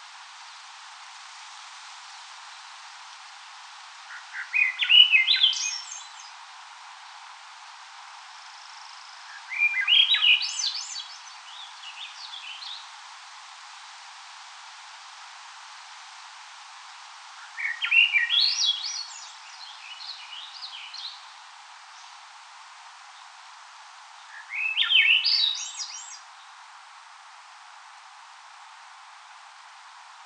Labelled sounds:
Swainson's Thrush (Catharus ustulatus)
- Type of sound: song